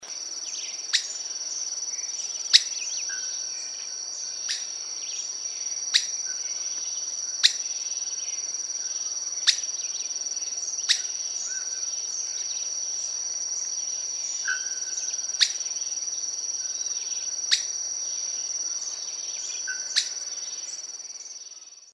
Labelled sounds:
Streaked Flycatcher (Myiodynastes maculatus)
- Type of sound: call
- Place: Estrada da Graciosa, Paraná state, Brazil
- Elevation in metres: 850
- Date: 2002-12-02 08:48